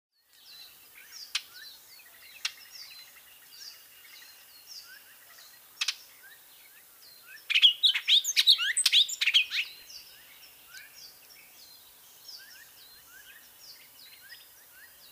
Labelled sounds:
Hooded Oriole (Icterus cucullatus)
- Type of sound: call, song
- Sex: male
- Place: Otay Mountain, near Dulzura, San Diego County, California, United States
- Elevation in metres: 1000
- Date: 2020-06-12 05:57
- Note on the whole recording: first summer male